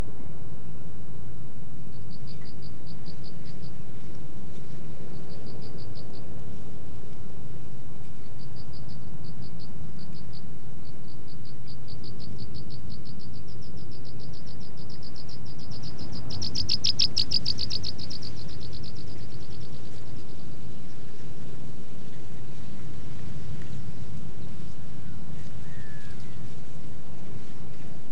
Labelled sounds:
Meadow Pipit (Anthus pratensis)
- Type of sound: flight call
- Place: Tacumshane, Wexford, County Wexford, Ireland
- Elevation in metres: 0
- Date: 2022-06-27 03:53